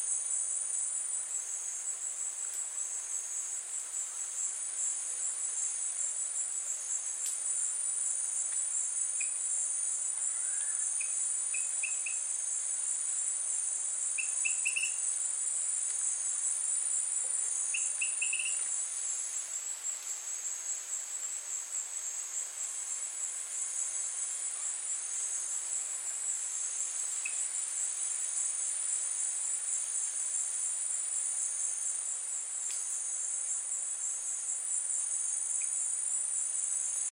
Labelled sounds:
Pelzeln's Tody-Tyrant (Hemitriccus inornatus)